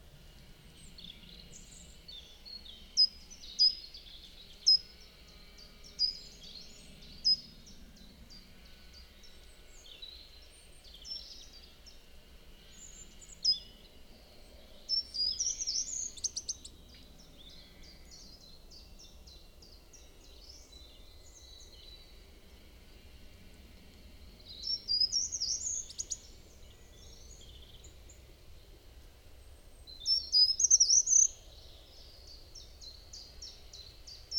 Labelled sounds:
Short-toed Treecreeper (Certhia brachydactyla)